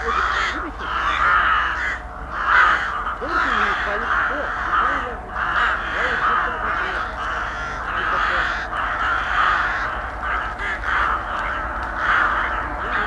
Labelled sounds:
Rook (Corvus frugilegus)
- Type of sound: call